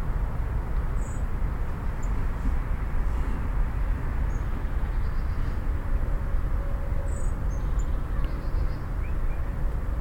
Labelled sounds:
Common Firecrest (Regulus ignicapilla)
- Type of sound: call